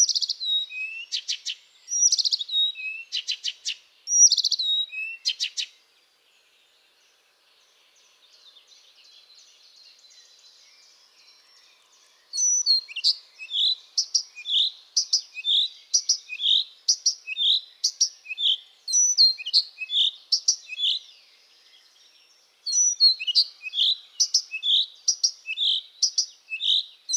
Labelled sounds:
Blyth's Reed Warbler (Acrocephalus dumetorum)
- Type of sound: song